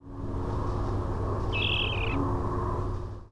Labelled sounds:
Water Rail (Rallus aquaticus)
- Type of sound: nocturnal flight call
- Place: Norwich, Norfolk, England, United Kingdom
- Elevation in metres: 10
- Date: 2021-05-03 01:00